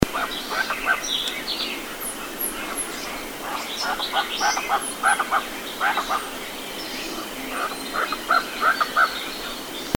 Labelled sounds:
East Brazilian Chachalaca (Ortalis araucuan)
- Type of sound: song
- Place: Chapada Diamantina. Lençóis/Capão trail, Brazil
- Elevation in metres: 1000
- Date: 2001-11-24 07:40